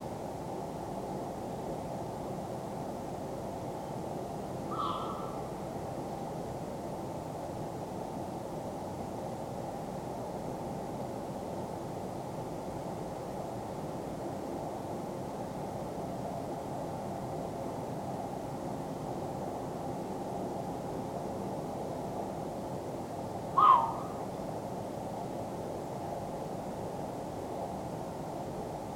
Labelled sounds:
Eurasian Bittern (Botaurus stellaris)
- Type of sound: flight call, nocturnal flight call
- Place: Villeneuve-d'Ascq, Nord, Hauts-de-France, France
- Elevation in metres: 40
- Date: 2018-09-03 04:00